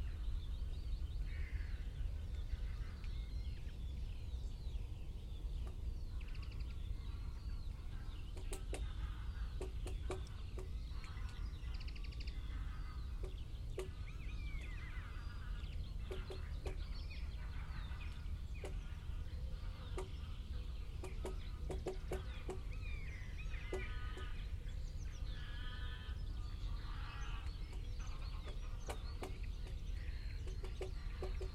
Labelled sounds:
Great Spotted Woodpecker (Dendrocopos major)
- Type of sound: call